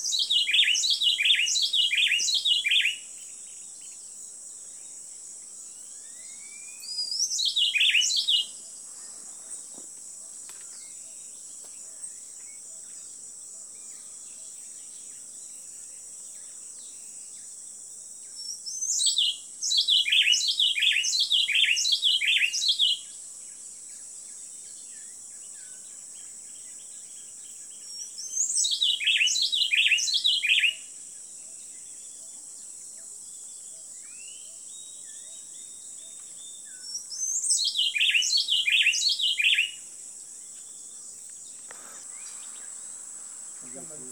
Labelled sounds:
Canebrake Wren (Cantorchilus zeledoni)
- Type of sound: song
- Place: Changuinola, Changuinola, Provincia de Bocas del Toro, Panama
- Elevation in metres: 10
- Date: 2019-07-12 09:30